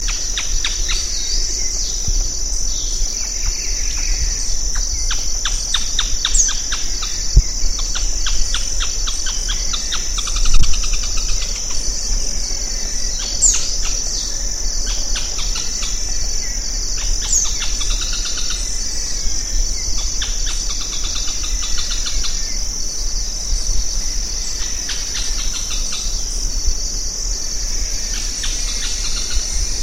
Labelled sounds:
Canebrake Groundcreeper (Clibanornis dendrocolaptoides)
- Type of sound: song
- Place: Estação Ecológica Mata Preta, Abelardo Luz, Santa Catarina, Brazil
- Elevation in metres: 950
- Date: 2014-02-03 09:00